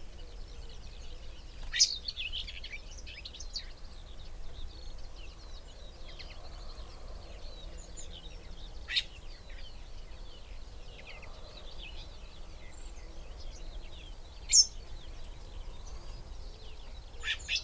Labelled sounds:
Common Blackbird (Turdus merula)